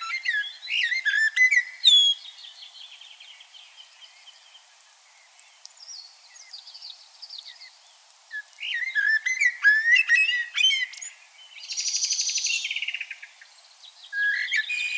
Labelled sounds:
Common Blackbird (Turdus merula)